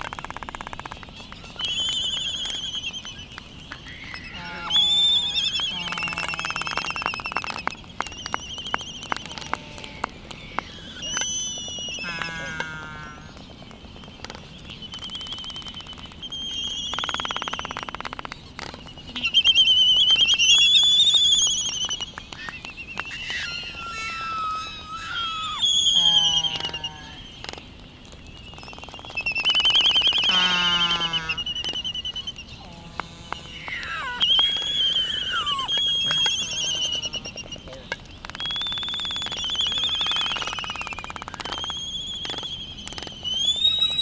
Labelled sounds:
Laysan Albatross (Phoebastria immutabilis)